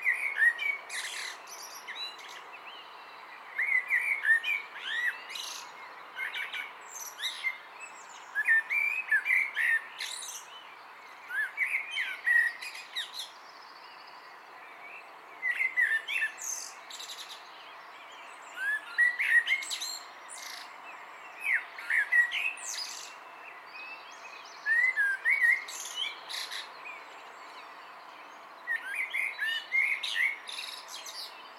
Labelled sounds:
Common Blackbird (Turdus merula)
- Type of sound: song